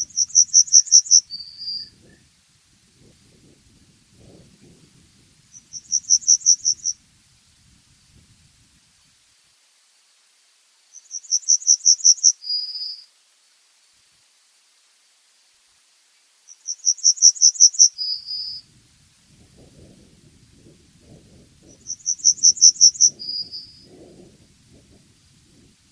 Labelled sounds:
Yellowhammer (Emberiza citrinella)
- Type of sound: song